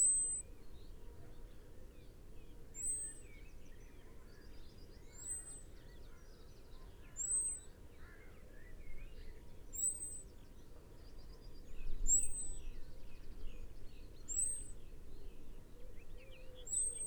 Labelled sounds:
Common Blackbird (Turdus merula)